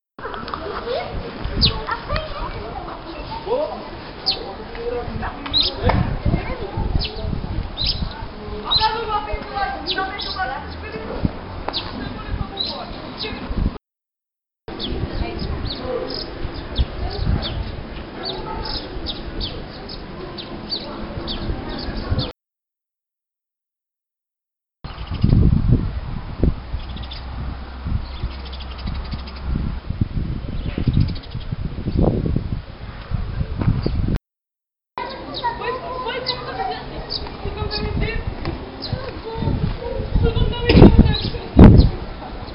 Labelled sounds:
Iago Sparrow (Passer iagoensis)
- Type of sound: call, song
- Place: Palmeira, Sal, Sal, Cape Verde
- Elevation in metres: 1
- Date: 2006-04-12 11:00
- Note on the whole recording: This is an assembly of several sounds separately recorded with an old phone